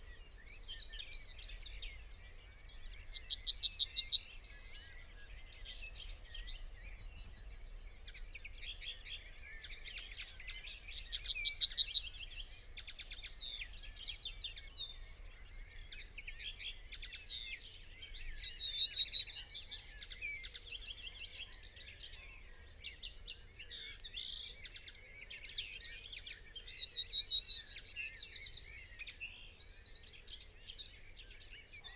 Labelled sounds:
Yellowhammer (Emberiza citrinella)
- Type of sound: song